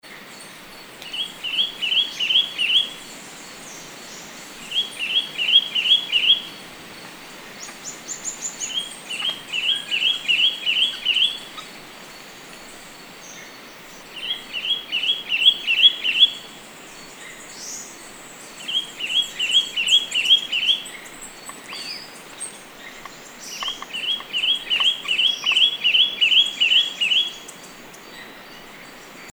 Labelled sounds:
Lemon-chested Greenlet (Hylophilus thoracicus)
- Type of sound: canto
- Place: RPPN Serra Bonita, Camacan-BA, Bahia, Brazil
- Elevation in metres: 900
- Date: 2017-06-24 10:35